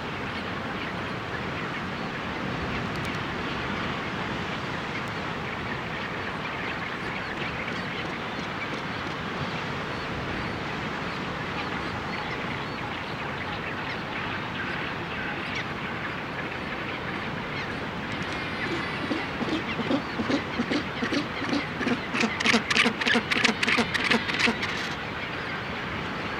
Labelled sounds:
Southern Rockhopper Penguin (Eudyptes chrysocome)
- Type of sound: song